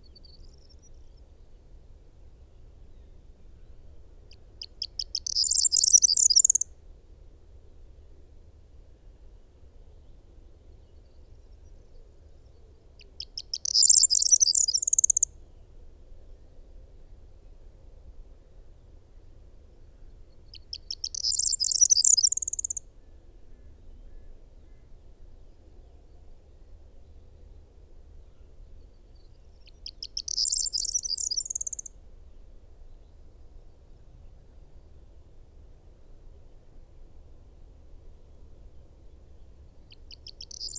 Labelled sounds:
Corn Bunting (Emberiza calandra)
- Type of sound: song